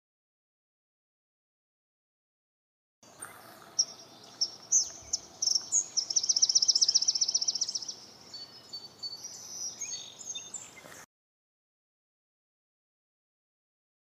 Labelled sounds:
Song Sparrow (Melospiza melodia)
- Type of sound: call, song
- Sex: male
- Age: adult
- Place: Busti (near Jamestown), Chautauqua County, New York, United States
- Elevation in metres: 460
- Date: 2020-05-17 07:00
- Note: Song & Call Note. Normalized to -3db. High Pass filter at 250hz & Noise Reduction